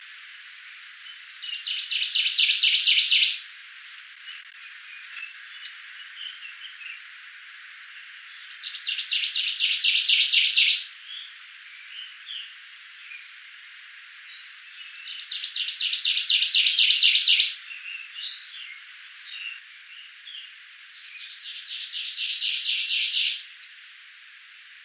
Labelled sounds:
Evergreen Forest Warbler (Bradypterus lopezi)
- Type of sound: song
- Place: Mullers Mountain Lodge, Lushoto, Tanga Region, Tanzania
- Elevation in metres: 1600
- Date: 2018-12-18 07:00
- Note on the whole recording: Zoom H5 Telinga MKII in secondary growth forest. Tnx to Frank Lambert and L.A. Hanssen for comments!